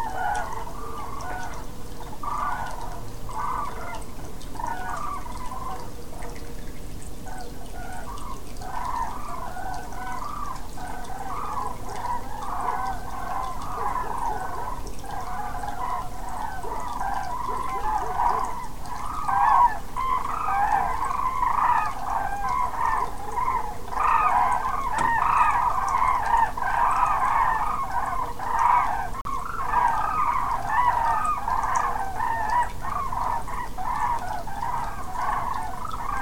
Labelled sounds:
Common Crane (Grus grus)